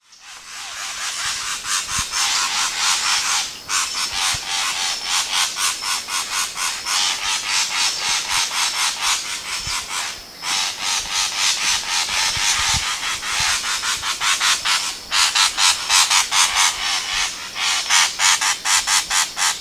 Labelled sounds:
Red-throated Ant Tanager (Habia fuscicauda)
- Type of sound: call
- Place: Chan Chich Lodge, Belize
- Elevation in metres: 140
- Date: 2014-12-25 16:53
- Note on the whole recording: Calls from a group of around 4